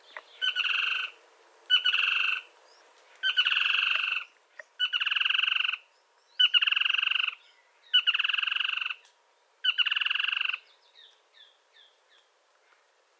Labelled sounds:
Tschudi's Tapaculo (Scytalopus acutirostris)
- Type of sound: song
- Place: Huánuco: Carpish Tunnel, Peru
- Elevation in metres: 2000
- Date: 2015-06-09 08:00